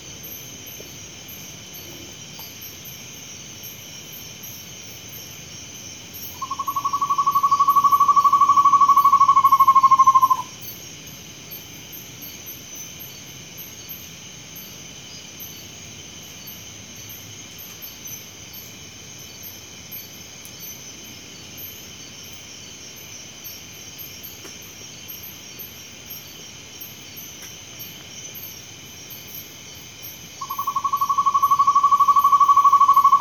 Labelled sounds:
Foothill Screech Owl (Megascops roraimae)
- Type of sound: song